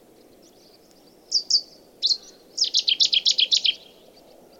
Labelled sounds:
Cetti's Warbler (Cettia cetti)
- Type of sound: song
- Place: Tierra de Campos (near Requena de Campos), Palencia, Castile and León, Spain
- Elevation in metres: 800
- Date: 2023-04-02 09:00